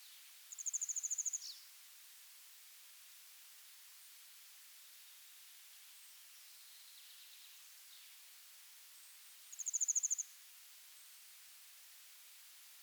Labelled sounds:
Grey Wagtail (Motacilla cinerea)
- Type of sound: song